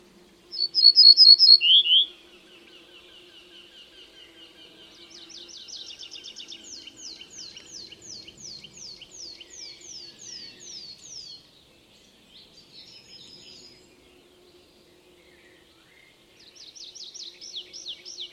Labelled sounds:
Ortolan Bunting (Emberiza hortulana)
- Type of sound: song
- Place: Grystaviken, Enköping, Uppsala län, Sweden
- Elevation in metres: 0
- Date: 2016-05-22 07:00